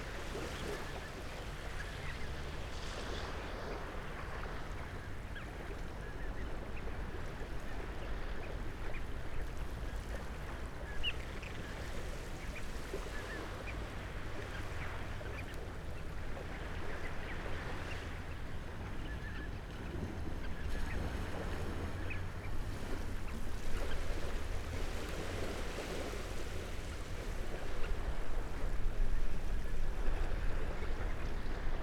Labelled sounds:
Ruddy Turnstone (Arenaria interpres)
- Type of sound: call